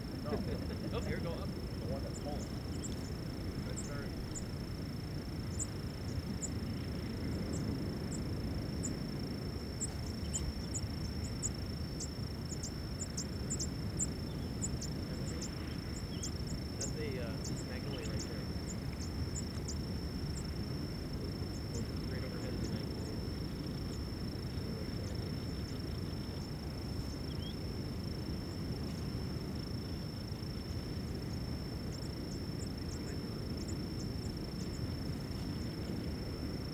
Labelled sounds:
American Redstart (Setophaga ruticilla)
- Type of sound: flight call
- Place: Westport, Bristol, Massachusetts, United States
- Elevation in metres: 0
- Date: 2013-09-05 07:30